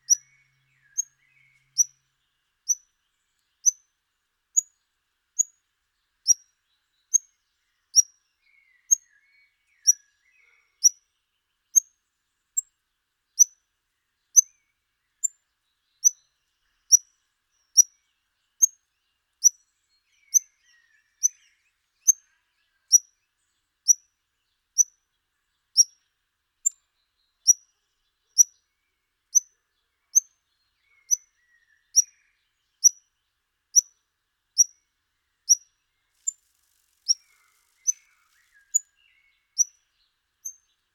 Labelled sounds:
Blue-throated Mountaingem (Lampornis clemenciae)
- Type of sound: song